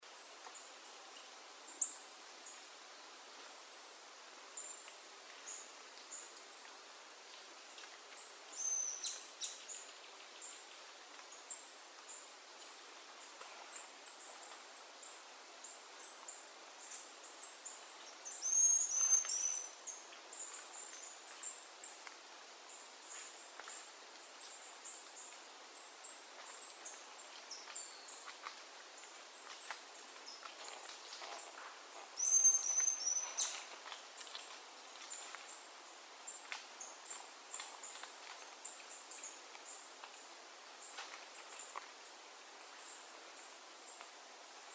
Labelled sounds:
Buff-banded Tyrannulet (Mecocerculus hellmayri)
- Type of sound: call?
- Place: Abra Maruncunca, 2km N, Puno dept., Peru
- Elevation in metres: 2160
- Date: 2007-06-15 10:05
- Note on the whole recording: Response to playback of a single individual (same one as in XC85953) in humid subtropical forest. Bird was 7-12m up. Bird was collected (CORBIDI)